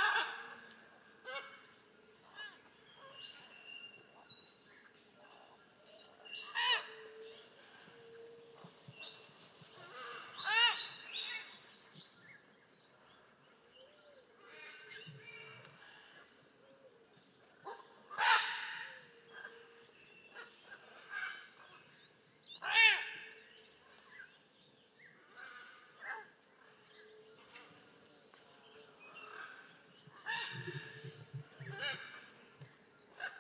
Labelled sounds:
Military Macaw (Ara militaris)
- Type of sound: call